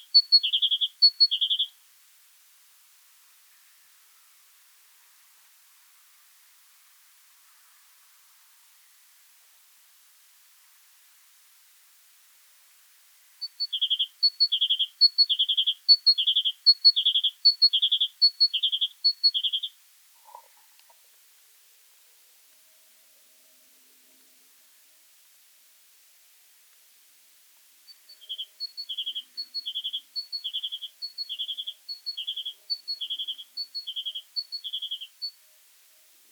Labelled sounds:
Great Tit (Parus major)
- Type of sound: song